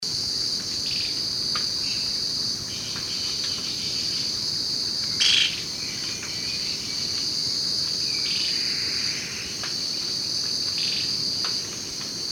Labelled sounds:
Golden-winged Tody-Flycatcher (Poecilotriccus calopterus)
- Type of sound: call
- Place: Napo: 1 km S Puerto Napo, Ecuador
- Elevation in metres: 443
- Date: 1990-12-15